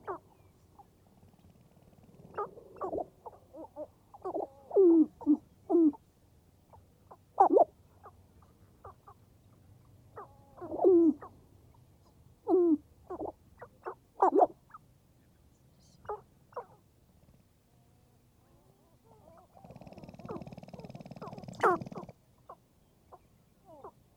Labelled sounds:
Sharp-tailed Grouse (Tympanuchus phasianellus)
- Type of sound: song